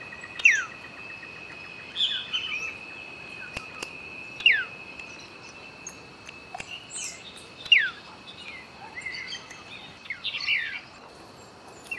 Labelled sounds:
Large Elaenia (Elaenia spectabilis)
- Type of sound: song
- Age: adult
- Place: Setor Samambaia, mata seca, perto da UFG-Agronomia, Goiânia-Goiás, Brazil
- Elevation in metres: 750
- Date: 2019-10-03 7:00